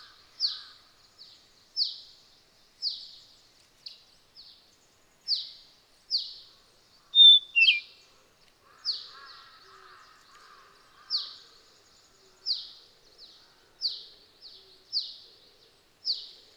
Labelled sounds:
Rusty-tailed Flycatcher (Ficedula ruficauda)
- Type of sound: song